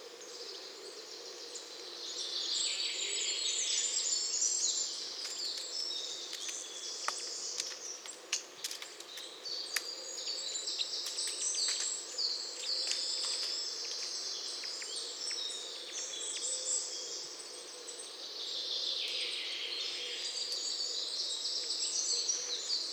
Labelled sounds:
Red Crossbill (Loxia curvirostra)